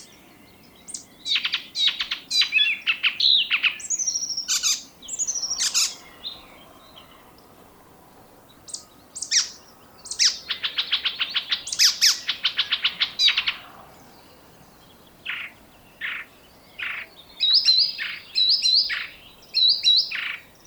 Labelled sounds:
Icterine Warbler (Hippolais icterina)
- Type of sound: song